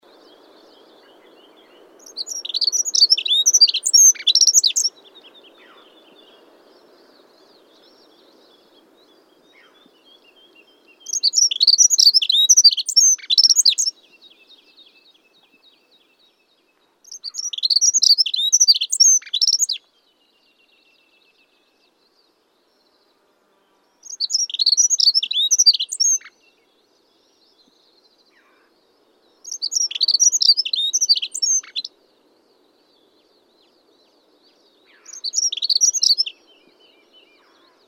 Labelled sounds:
Dunnock (Prunella modularis)
- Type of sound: song
- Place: Coll de Pal, Bagà, Catalunya, Spain
- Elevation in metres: 1900
- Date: 2019-05-01 12:30